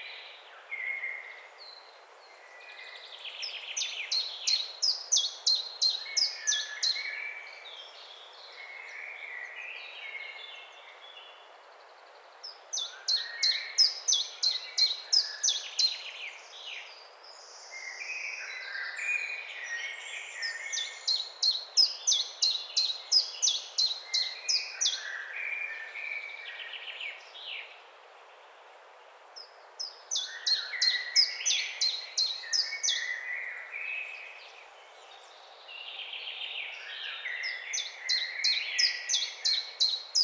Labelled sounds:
Common Chiffchaff (Phylloscopus collybita)
- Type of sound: song